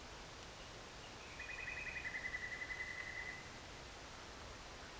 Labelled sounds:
Little Grebe (Tachybaptus ruficollis)
- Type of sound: call, whimbrel-like contact call by breeding adult (which has at least one very small
- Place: Nijensleek, Westerveld, Drenthe, Netherlands
- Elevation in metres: 0
- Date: 2019-07-12 04:14